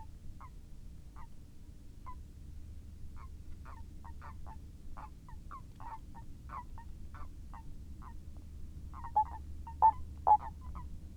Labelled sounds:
Common Toad (Bufo bufo)
- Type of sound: advertisement call